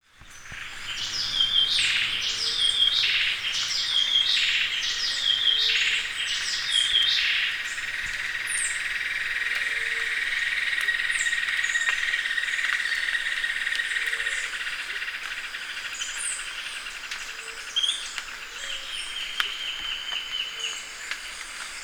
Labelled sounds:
Plain-brown Woodcreeper (Dendrocincla fuliginosa)
- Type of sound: song
- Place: Vía a las Cascadas, Mindo, Pichincha, Ecuador
- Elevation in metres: 1300
- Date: 2023-11-12 06:35